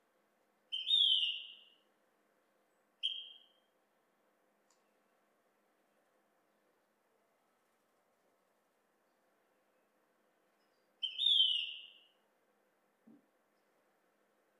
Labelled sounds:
Say's Phoebe (Sayornis saya)
- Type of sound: call
- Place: Toolik Field Station, North Slope, Alaska, United States
- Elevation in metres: 750
- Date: 2021-06-03 14:30